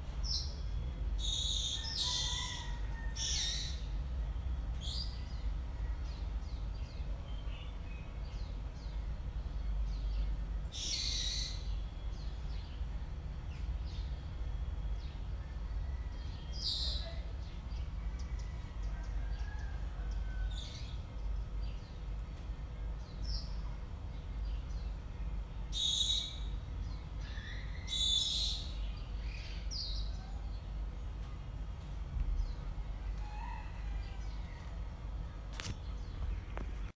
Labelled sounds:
Senegal Parrot (Poicephalus senegalus)
- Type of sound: call